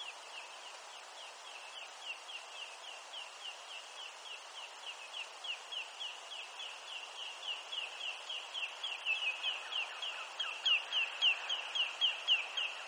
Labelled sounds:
Lesser Yellowlegs (Tringa flavipes)